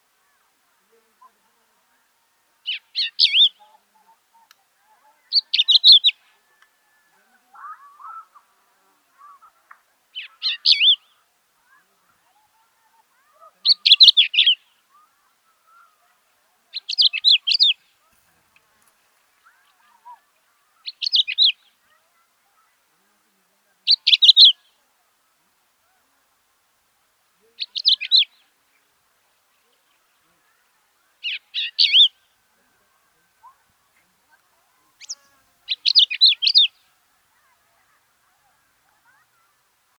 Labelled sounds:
Thekla's Lark (Galerida theklae)
- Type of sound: song